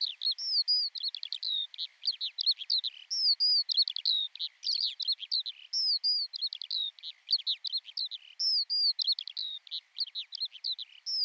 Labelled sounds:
Eurasian Skylark (Alauda arvensis)
- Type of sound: song